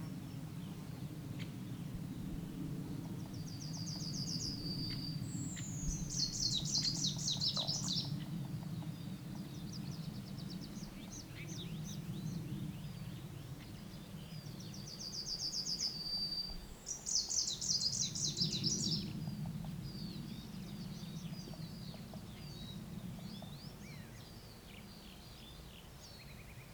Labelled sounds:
Greenish Warbler (Phylloscopus trochiloides)
- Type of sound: song